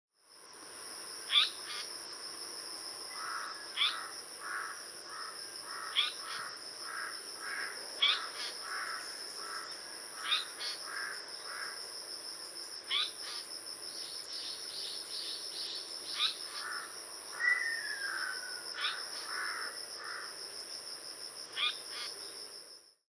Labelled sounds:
Japanese Paradise Flycatcher (Terpsiphone atrocaudata)
- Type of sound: call
- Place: Banna Park, Ishigaki-jima, Japan
- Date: 2015-05-26 7:30